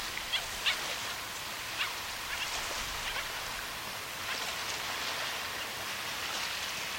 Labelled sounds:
Black Skimmer (Rynchops niger)
- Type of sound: flight call
- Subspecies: niger
- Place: Near Short Beach Island, Jones Beach State Park, New York, United States
- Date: 2014-08-19 19:45
- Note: A few short calls from three or four birds passing by. Saw about 12 in total